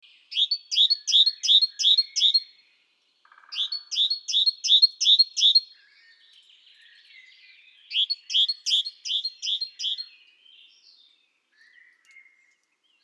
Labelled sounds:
Great Tit (Parus major)
- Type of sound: song
- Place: Matagne-la-Grande, Namur, Belgium
- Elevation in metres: 200
- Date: 2018-05-20